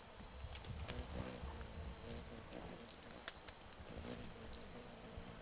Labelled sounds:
Rufous-crested Coquette (Lophornis delattrei)
- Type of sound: flight call
- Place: Plataforma, San Martin, Peru
- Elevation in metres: 1600
- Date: 2022-11-09 07:00